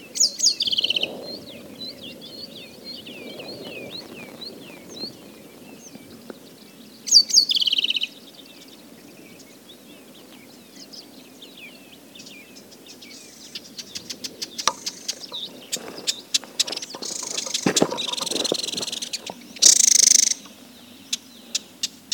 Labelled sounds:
Dusky Sunbird (Cinnyris fuscus)